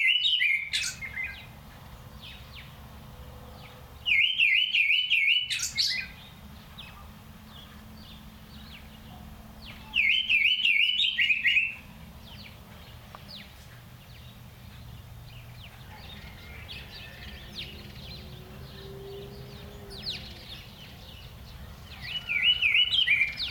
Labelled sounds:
Karoo Thrush (Turdus smithi)
- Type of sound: song